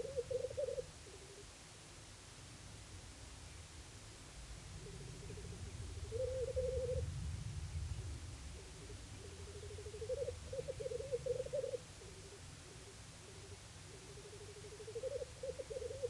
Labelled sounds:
Black Grouse (Lyrurus tetrix)
- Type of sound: song